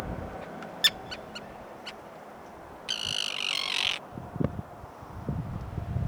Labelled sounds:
Common Tern (Sterna hirundo)
- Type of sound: flight call
- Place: Naantali, Turku, Varsinais-Suomi, Finland
- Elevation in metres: 0
- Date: 2023-05-07 13:44